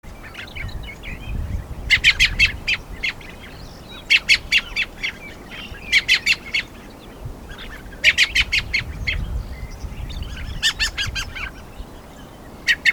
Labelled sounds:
Dusky Thrush (Turdus eunomus)
- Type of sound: call, subsong
- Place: Sibirtsevo, Chernigovskiy rayon, Primorskiy kray, Russian Federation
- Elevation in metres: 70
- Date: 2015-04-24 19:00